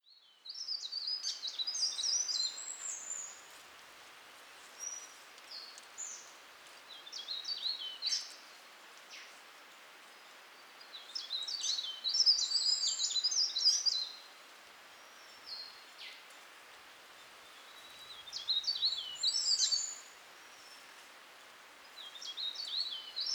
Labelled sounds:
Mountain Leaf Warbler (Phylloscopus trivirgatus)
- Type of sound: song
- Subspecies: kinabaluensis
- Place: Mount Kinabalu power station, Sabah, Borneo, Malaysia
- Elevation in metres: 1900
- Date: 2017-12-30 06:47